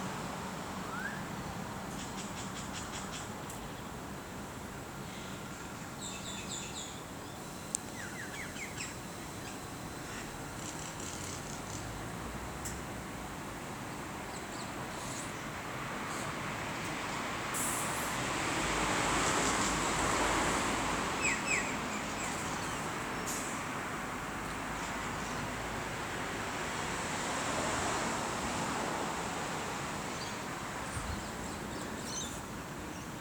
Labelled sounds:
Common Myna (Acridotheres tristis)